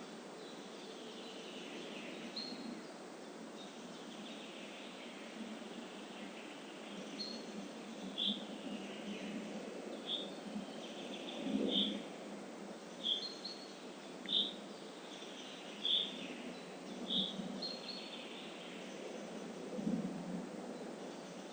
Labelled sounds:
Common Wood Pigeon (Columba palumbus)
- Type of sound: song